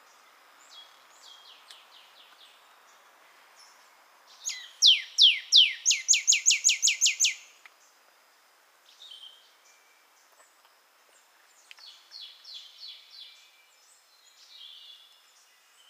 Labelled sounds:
Green-backed Sparrow (Arremonops chloronotus)